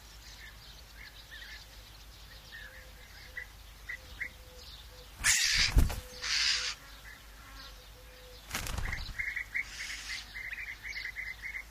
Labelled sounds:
European Bee-eater (Merops apiaster)